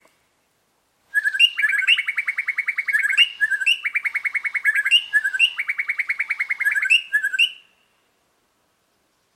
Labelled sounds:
Bokmakierie (Telophorus zeylonus)
- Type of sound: duet, song
- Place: Rietvlei nr 2, Montagu, Western Cape, South Africa
- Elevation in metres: 440
- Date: 2017-05-07 12:30
- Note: whoree whoree answered by whiriririririr